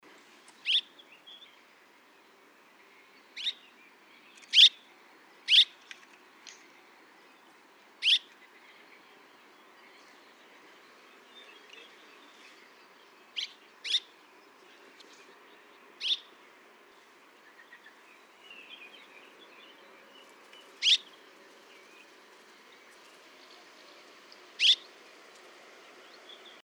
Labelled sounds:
Red-rumped Swallow (Cecropis daurica)
- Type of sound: flight call
- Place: Gentbrugse Meersen (south), Destelbergen, Oost-Vlaanderen, Belgium
- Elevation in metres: 0
- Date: 2021-05-25